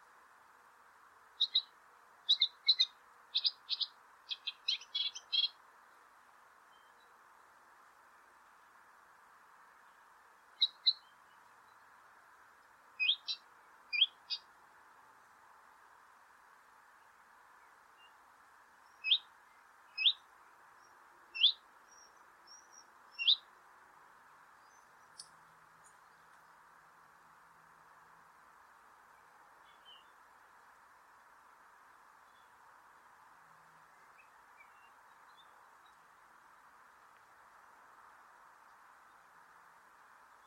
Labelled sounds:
Eurasian Reed Warbler (Acrocephalus scirpaceus)